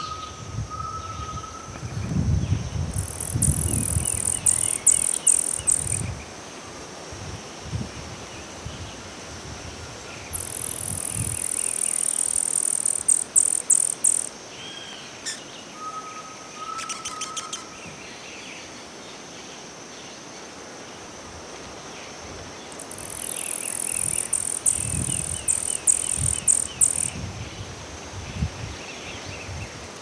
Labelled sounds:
Gilded Sapphire (Hylocharis chrysura)
- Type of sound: call, song
- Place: Estancia Garay Cué, San Alfredo, Concepción, Paraguay
- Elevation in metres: 160
- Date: 2014-09-16 08:30